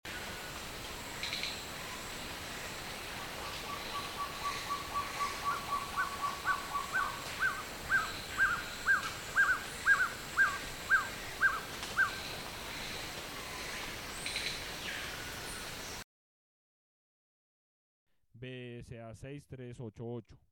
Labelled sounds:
Guianan Trogon (Trogon violaceus)
- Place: PNN Chiribiquete, cunaré- Amú, Colombia
- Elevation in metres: 350
- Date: 2001-01-02